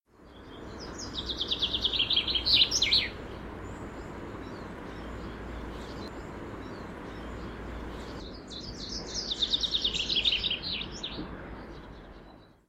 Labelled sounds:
Common Chaffinch (Fringilla coelebs)
- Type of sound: song
- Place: Jönköping, Jönköpings län, Sweden
- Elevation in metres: 220
- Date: 2014-03-17 09:30